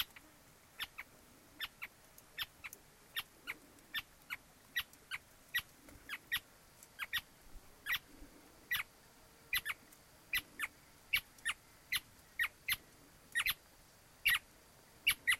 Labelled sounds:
Brasilia Tapaculo (Scytalopus novacapitalis)
- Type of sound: song